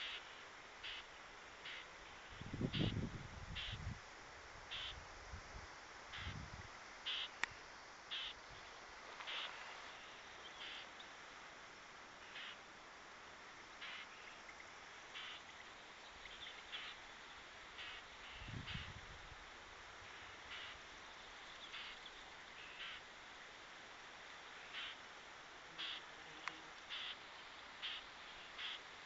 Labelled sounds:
Common Whitethroat (Curruca communis)
- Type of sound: alarm call